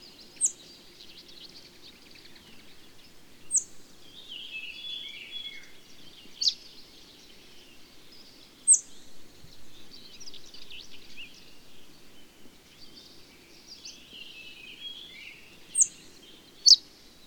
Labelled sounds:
Rock Bunting (Emberiza cia)
- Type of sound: call
- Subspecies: par
- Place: Blagadarnoe, Kazakhstan
- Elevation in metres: 1078
- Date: 2011-05-24 05:38